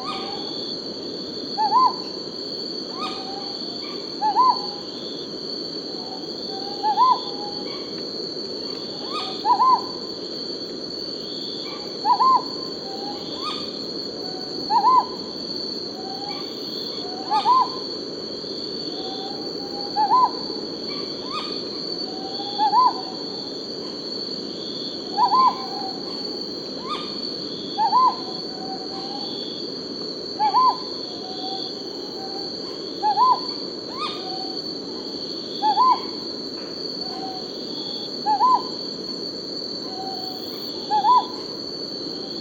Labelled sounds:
Ryukyu Scops Owl (Otus elegans)